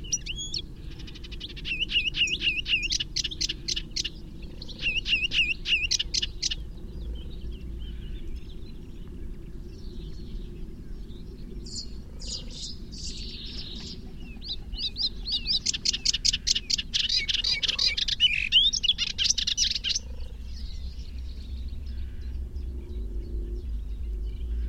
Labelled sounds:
Melodious Warbler (Hippolais polyglotta)
- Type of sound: song